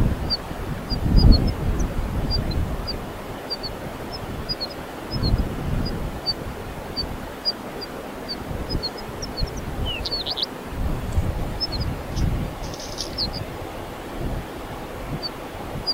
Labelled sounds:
Northern Wheatear (Oenanthe oenanthe)
- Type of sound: song